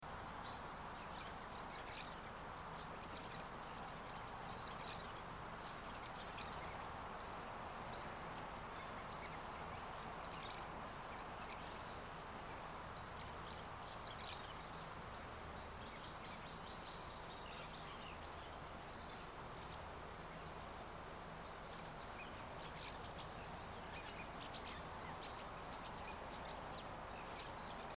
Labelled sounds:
Tree Martin (Petrochelidon nigricans)
- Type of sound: call
- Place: Eynesbury, Victoria, Australia
- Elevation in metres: 80
- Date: 2015-11-29 13:30
- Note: A bird calling repeatedly from the entrance to a nest in a tree hollow